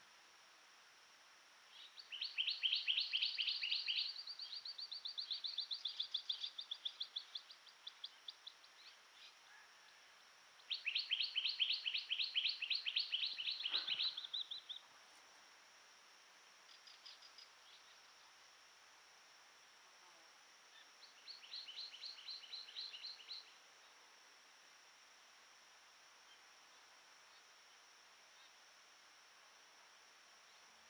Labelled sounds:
Western Rock Nuthatch (Sitta neumayer)
- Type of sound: song
- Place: Achaia, Western Greece, Peloponnisos Dytiki Ellada ke Ionio, Greece
- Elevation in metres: 20
- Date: 2017-08-02 08:09